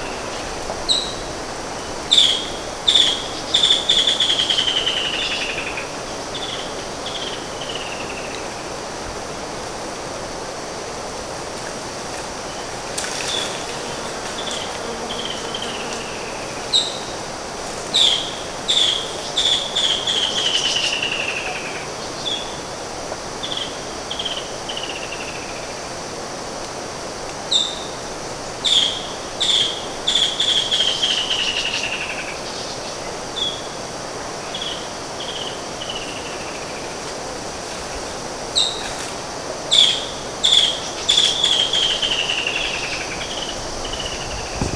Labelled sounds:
Mangrove Kingfisher (Halcyon senegaloides)
- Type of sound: song